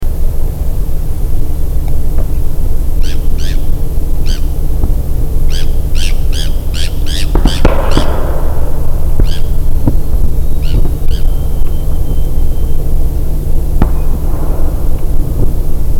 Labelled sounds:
Bonaparte's Gull (Chroicocephalus philadelphia)
- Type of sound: call
- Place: Wood Buffalo (near Fort McMurray), Division No. 16, Alberta, Canada
- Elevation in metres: 260
- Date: 2013-06-02 22:00